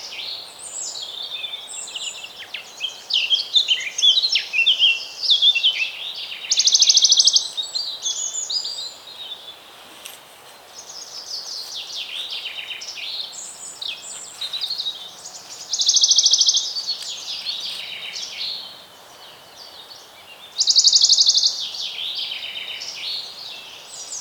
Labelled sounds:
Western Bonelli's Warbler (Phylloscopus bonelli)
- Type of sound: song